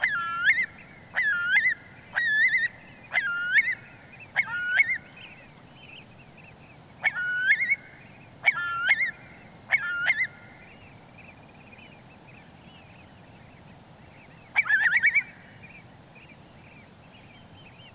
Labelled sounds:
Eurasian Curlew (Numenius arquata)
- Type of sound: call